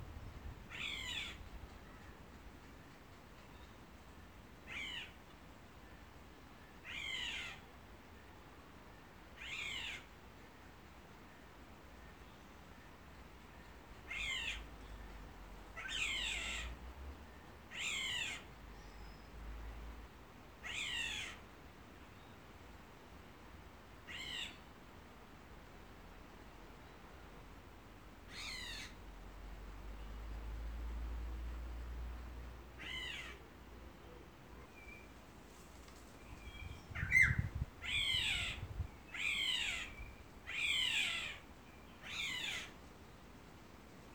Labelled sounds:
Black-headed Oriole (Oriolus larvatus)
- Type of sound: call
- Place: Walter Sisulu Botanical Garden, Roodepoort, City of Johannesburg Metropolitan Municipality, Gauteng, South Africa
- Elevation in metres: 1500
- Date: 2016-08-18 11:00
- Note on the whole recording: Bird was seen foraging at about 2 meters up in thick bush and tree habitat, jumping/flying rapidly between trees and branches while foraging and calling all the time. It came across as being excited and pumped with adrenaline catching lots of small insects. Healthy individual. Foraging in the bush and tree habitat behind the Eagles Fare restaurant in Walter Sisulu Botanical Garden. I had the fortune of having an open window view from within restaurant to the bird, so the Oriole was not aware of me eavesdropping. The lovely bird and the recording was done with the bird mostly around 5 meters away from me. Behavior: Foraging, rapidly jumping between lower branches about 2 meters from ground looking for food while favoring a 30 square meter area while calling and me recording. Plumage: Healthy bird in good condition. with distinguished black and yellow plumage. Background species being Red-eyed dove (Streptopelia semitorquata) and Southern Boubou (Laniarius ferrugineus) can briefly be heard at 34 seconds into the recording